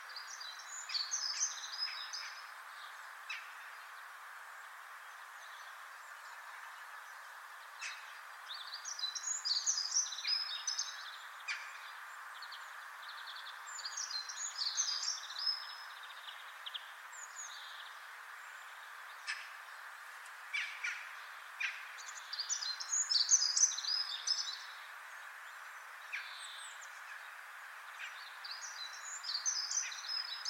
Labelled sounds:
Dunnock (Prunella modularis)
- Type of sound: song